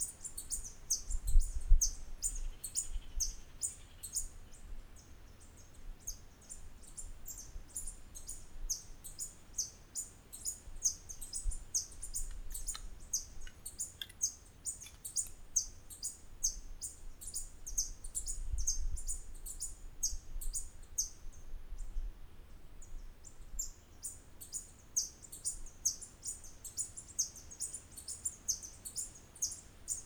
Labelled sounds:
Lesser Violetear (Colibri cyanotus)
- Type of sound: song